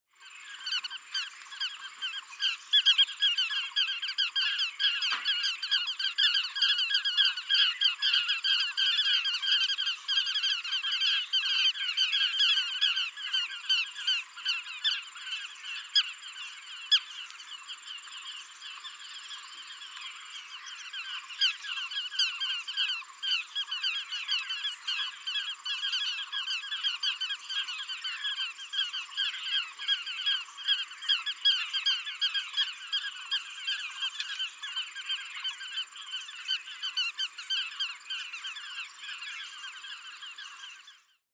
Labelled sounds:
Small Pratincole (Glareola lactea)
- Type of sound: call
- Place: Manas National Park, Assam, India
- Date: 2018-04-08 17:00